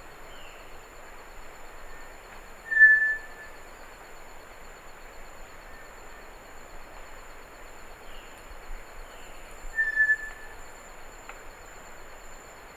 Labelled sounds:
Cinereous Tinamou (Crypturellus cinereus)
- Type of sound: song